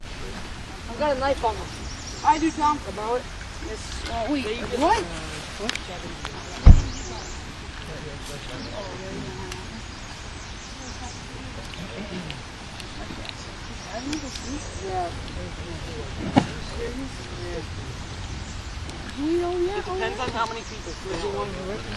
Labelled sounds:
American Redstart (Setophaga ruticilla)
- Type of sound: song
- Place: Ten Mile River Scout Reservation, Narrowsburg, Tusten, New York, United States
- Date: 2011-05-22 8:30
- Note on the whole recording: A few different individuals with different songs